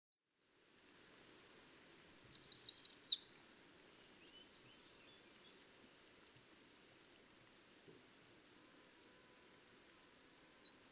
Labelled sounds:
American Yellow Warbler (Setophaga aestiva)
- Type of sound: song
- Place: Healy, Denali, Alaska, United States
- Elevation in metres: 420
- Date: 2016-06-08 07:00